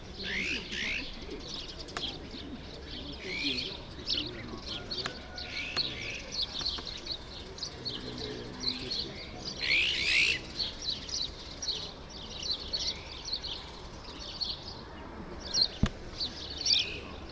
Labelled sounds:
Iberian Magpie (Cyanopica cooki)
- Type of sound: call
- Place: El Acebuche, Huelva, Andalusia, Spain
- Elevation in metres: 40
- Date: 2018-04-27 11:00